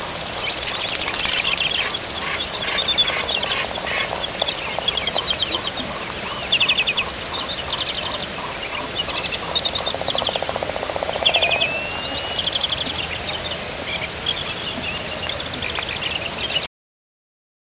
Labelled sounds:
Melodious Lark (Mirafra cheniana)
- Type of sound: song